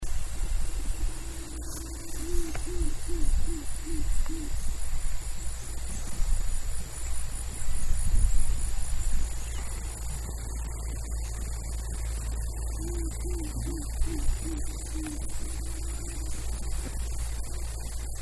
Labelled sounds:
Spectacled Imperial Pigeon (Ducula perspicillata)
- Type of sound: song
- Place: Foli, Halmahera, Indonesia
- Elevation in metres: 150
- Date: 2011-08-20 17:30
- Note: not seen. ID based on comparison with other recordings